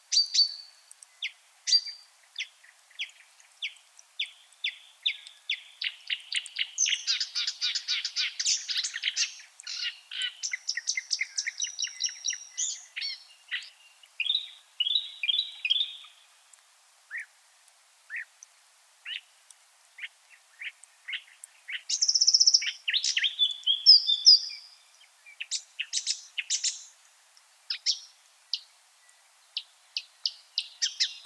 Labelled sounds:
Marsh Warbler (Acrocephalus palustris)
- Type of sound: song